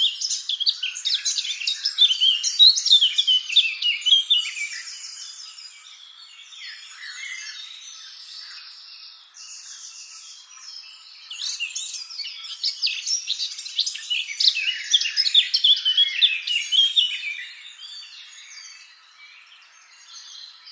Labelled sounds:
Eurasian Blackcap (Sylvia atricapilla)
- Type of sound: song